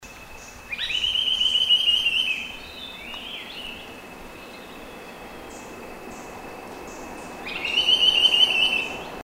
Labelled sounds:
Bright-rumped Attila (Attila spadiceus)
- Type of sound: call
- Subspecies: flammulatus
- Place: Tikal National Park, old airstrip, Peten, Guatemala
- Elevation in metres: 240
- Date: 2013-03-11 07:30
- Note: Singing from the canopy along the old airstrip